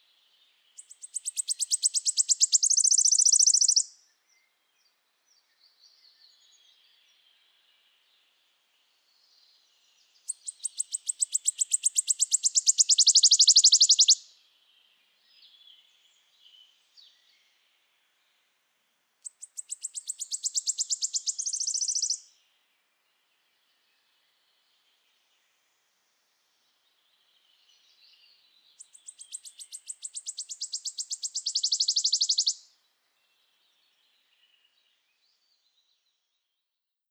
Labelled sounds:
Wood Warbler (Phylloscopus sibilatrix)
- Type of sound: song